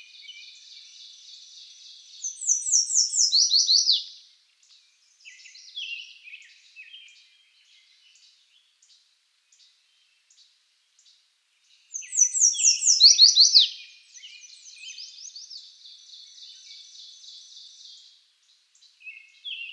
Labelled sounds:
American Yellow Warbler (Setophaga aestiva)
- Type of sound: song